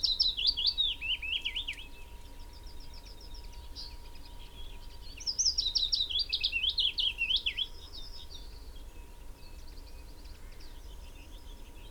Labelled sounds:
Willow Warbler (Phylloscopus trochilus)
- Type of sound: song